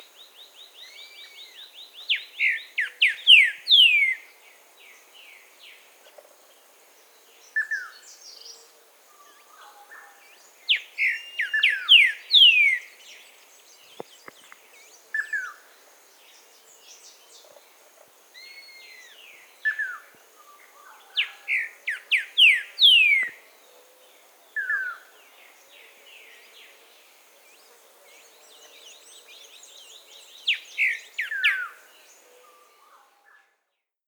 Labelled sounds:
Streaked Saltator (Saltator striatipectus)
- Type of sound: song
- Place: Mana Dulce, Cundinamarca, Colombia
- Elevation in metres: 380
- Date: 2020-04-11 07:30